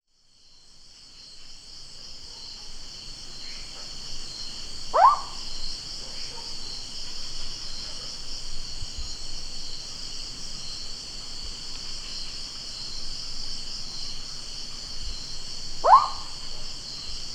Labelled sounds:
Sunda Scops Owl (Otus lempiji)
- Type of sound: song
- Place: Brumas estate, Sabah, Borneo, Malaysia
- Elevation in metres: 100